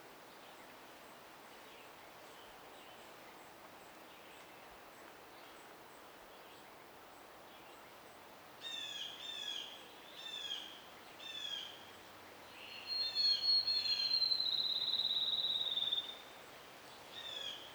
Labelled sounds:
Field Sparrow (Spizella pusilla)
- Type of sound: song